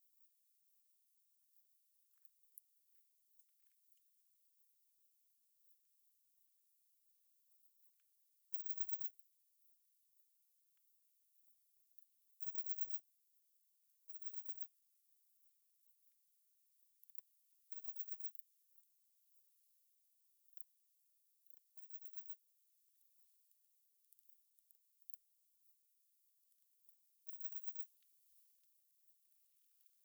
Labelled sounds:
French Mountain Bush-cricket (Antaxius sorrezensis)
- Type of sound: calling song